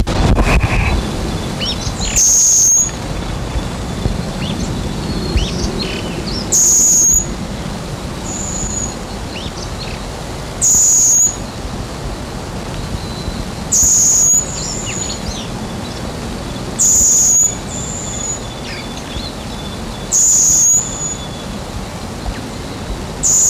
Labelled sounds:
Red-eared Parrotfinch (Erythrura coloria)
- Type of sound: call
- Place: Mount Kitanglad Range Natural Park (near Malaybalay City), Bukidnon, Northern Mindanao, Philippines
- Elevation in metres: 1700
- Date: 1997-02-05 08:00